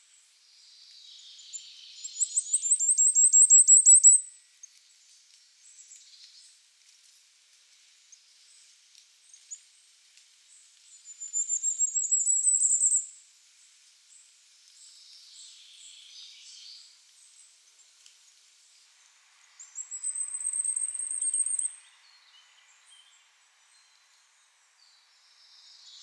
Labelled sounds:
Common Firecrest (Regulus ignicapilla)